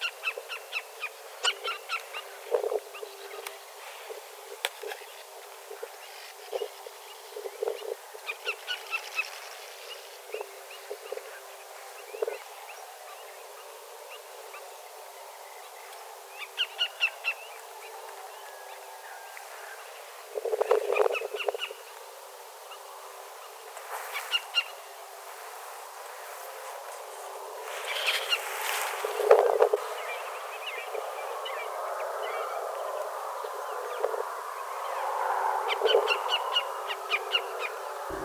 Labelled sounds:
Western Marsh Harrier (Circus aeruginosus)
- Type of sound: flight call
- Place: Kazaly District, Kyzylorda Province, Kazakhstan
- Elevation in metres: 90
- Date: 2014-05-16 06:00